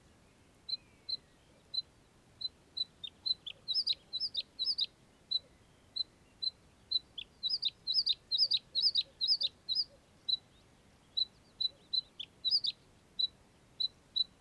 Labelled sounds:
Bluethroat (Luscinia svecica)
- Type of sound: song